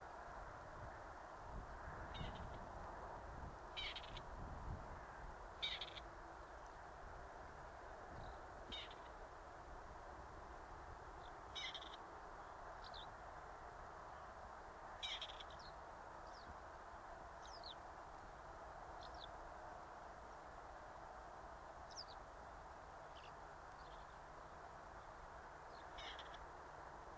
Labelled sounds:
Grey Partridge (Perdix perdix)
- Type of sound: song
- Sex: male
- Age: adult
- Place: Ludwigsburg (near Korntal-Münchingen), Stuttgart, Baden-Württemberg, Germany
- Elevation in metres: 320
- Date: 2021-02-26 12:30
- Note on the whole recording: Ausgeprägtes Revierverhalten (rasche Annäherung und Gesang) eines Hahns gegenüber eines Paares, welches auf einem gepflügten Acker landet und dabei vermutlich in dessen Revier eindringt